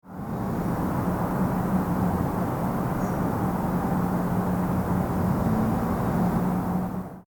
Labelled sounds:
Spotted Flycatcher (Muscicapa striata)
- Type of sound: flight call, nocturnal flight call
- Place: Pihlajamäki, Helsinki, Uusimaa, Finland
- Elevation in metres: 40
- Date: 2019-08-14 01:52